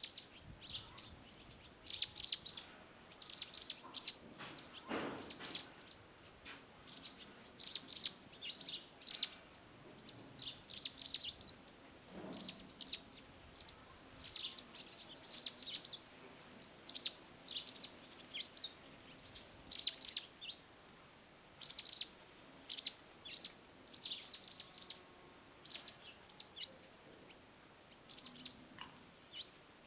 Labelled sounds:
Barn Swallow (Hirundo rustica)